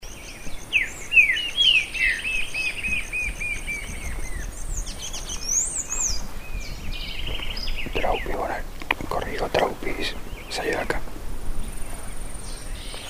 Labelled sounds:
Sayaca Tanager (Thraupis sayaca)
- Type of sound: song
- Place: Estancia La Sirena, Ruta 40 y 42, San Martin, Corrientes, Argentina
- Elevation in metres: 40
- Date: 2011-11-27